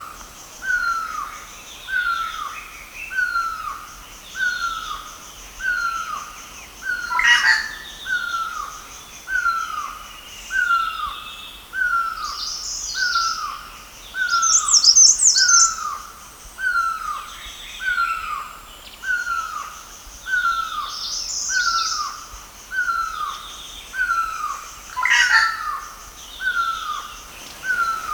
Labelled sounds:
Great Barbet (Psilopogon virens)
- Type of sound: song
- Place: Doi Lang West Slope, Doi Pha Hom Pok National Park, Fang, Chiang Mai, Thailand
- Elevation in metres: 1700
- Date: 2022-02-24 09:00